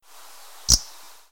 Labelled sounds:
Kamchatka Leaf Warbler (Phylloscopus examinandus)
- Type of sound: call
- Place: Petropavlovsk-Kamchatskiy, gorod Petropavlovsk-Kamchatskiy, Kamchatskiy kray, Russian Federation
- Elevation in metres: 10
- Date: 2009-06-11 09:00